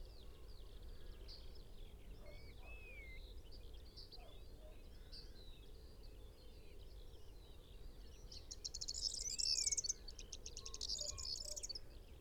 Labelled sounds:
Corn Bunting (Emberiza calandra)
- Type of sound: song